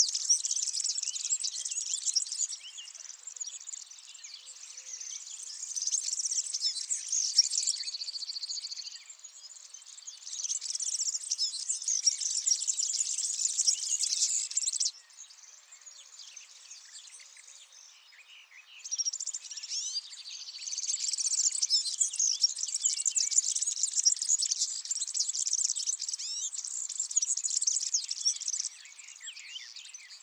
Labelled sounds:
European Serin (Serinus serinus)
- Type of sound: song